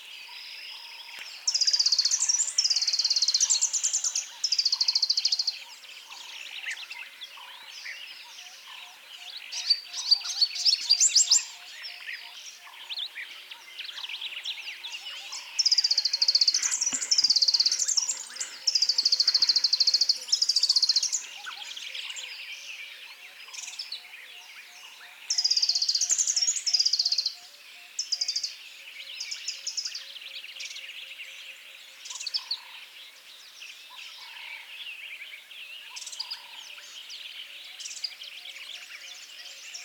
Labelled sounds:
White-bellied Sunbird (Cinnyris talatala)